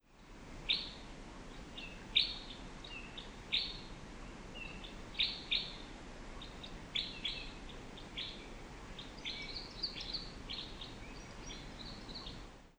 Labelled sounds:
Red Crossbill (Loxia curvirostra)
- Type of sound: flight call
- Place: Bäcksjön, Umeå, Västerbottens län, Sweden
- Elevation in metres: 70
- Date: 2021-10-24 08:00